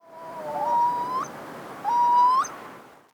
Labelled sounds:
Zino's Petrel (Pterodroma madeira)
- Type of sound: alarm call
- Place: Pico do Arieiro, Madeira, Portugal
- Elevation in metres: 1700
- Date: 2016-05-03 22:35